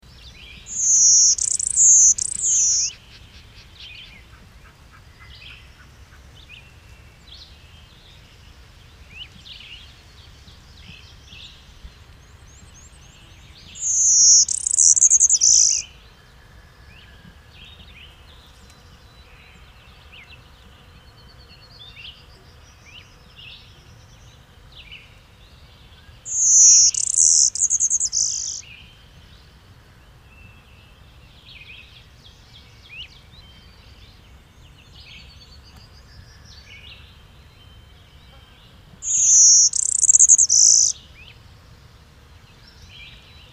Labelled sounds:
Golden-winged Warbler (Vermivora chrysoptera)
- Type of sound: song
- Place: Fayette Co., West Virginia, United States
- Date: 2010-05-06 10:40